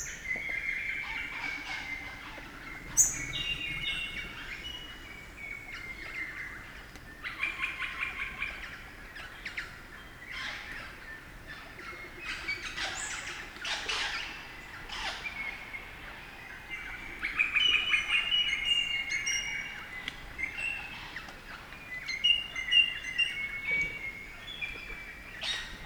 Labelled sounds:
Crimson Rosella (Platycercus elegans)